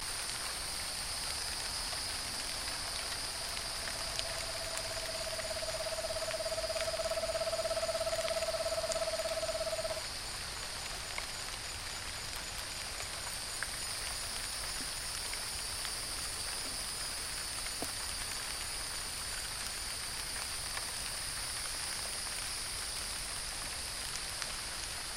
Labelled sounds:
Eastern Screech Owl (Megascops asio)
- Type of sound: call
- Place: Oak Hammock Trail, Merritt Island NWR, Brevard County, Florida, United States
- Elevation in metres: 0
- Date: 2012-09-20 19:22
- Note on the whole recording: Equipment: Olympus LS-10 with a Sennheiser MKE-400 short shotgun microphone. Modifications to the file: cropped. Light rain is also audible